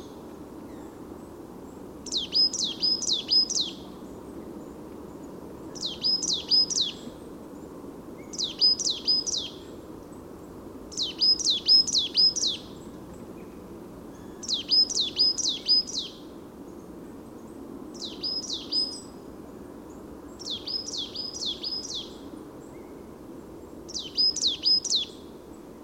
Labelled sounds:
Coal Tit (Periparus ater)
- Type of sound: song